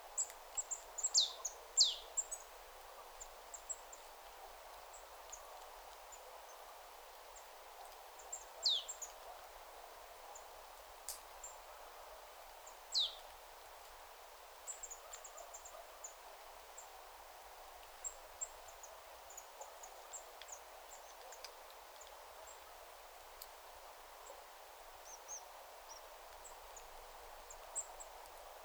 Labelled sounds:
Marsh Tit (Poecile palustris)
- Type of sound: call